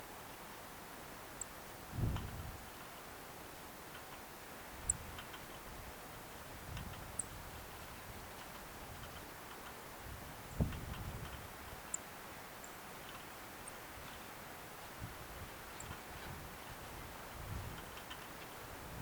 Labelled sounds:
Song Thrush (Turdus philomelos)
- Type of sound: call, nocturnal call, nocturnal flight call
- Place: Schlappinerjoch, Gargellen, Bez. Bludenz, Vorarlberg, Austria
- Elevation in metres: 2200
- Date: 2021-09-26 06:30
- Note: "DawnMig", mountain pass, 2200m